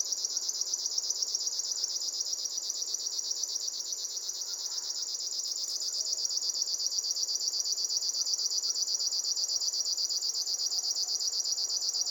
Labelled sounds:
River Warbler (Locustella fluviatilis)
- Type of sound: song